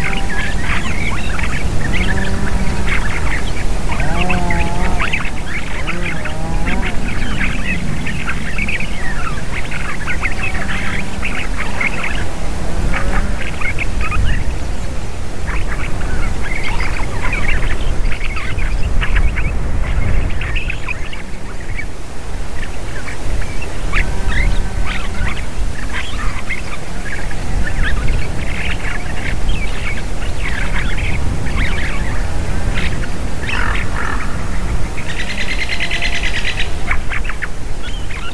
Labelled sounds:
Fieldfare (Turdus pilaris)
- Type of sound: song